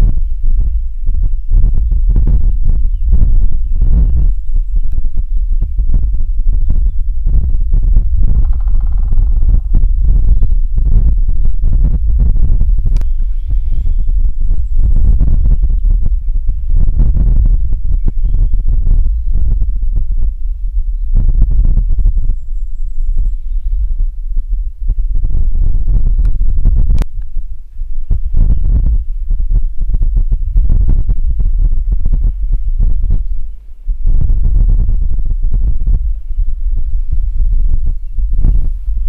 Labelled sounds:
White-backed Woodpecker (Dendrocopos leucotos)
- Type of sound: drumming